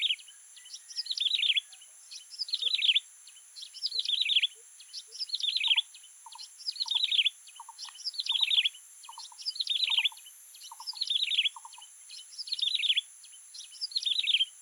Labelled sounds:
Yellow-bellied Prinia (Prinia flaviventris)
- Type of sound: song